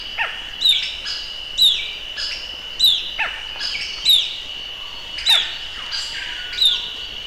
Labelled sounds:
Barred Forest Falcon (Micrastur ruficollis)
- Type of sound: song
- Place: Lower Rio Caura area, Bolivar 50 -, Venezuela
- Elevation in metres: 100
- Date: 1997-03-27 09:00